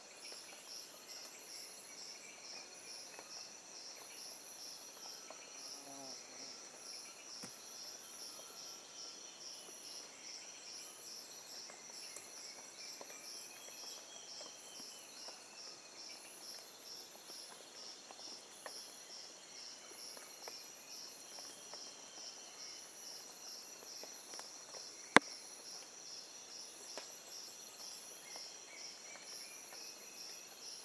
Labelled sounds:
Black Antbird (Cercomacroides serva)
- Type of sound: song
- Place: Floresta Estadual do Antimary - Sena Madureira, Acre, Brazil
- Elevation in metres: 200
- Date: 2017-03-15 07:00